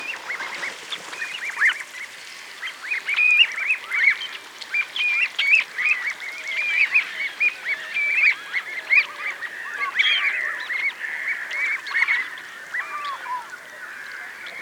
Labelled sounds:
Common Ringed Plover (Charadrius hiaticula)
- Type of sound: call, flight call, short calls
- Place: Dragey-Ronthon, Manche, Normandy, France
- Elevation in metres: 10
- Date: 2019-08-24 22:00